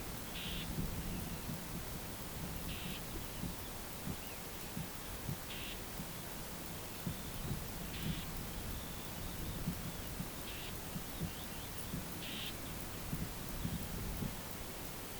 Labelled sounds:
Common Whitethroat (Curruca communis)
- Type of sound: alarm call